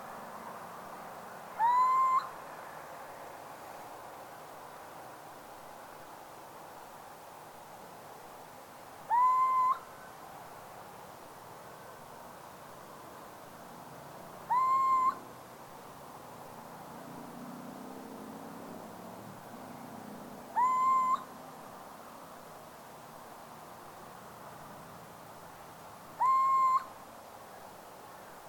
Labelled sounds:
Little Owl (Athene noctua)
- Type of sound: song
- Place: Essen, Antwerpen, Vlaanderen, Belgium
- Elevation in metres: 20
- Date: 2020-03-01 00:00